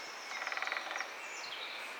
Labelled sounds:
Lesser Spotted Woodpecker (Dryobates minor)
- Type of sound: drumming
- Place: Carneville, Manche, Normandie, France
- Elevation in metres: 50
- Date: 2020-04-22 19:00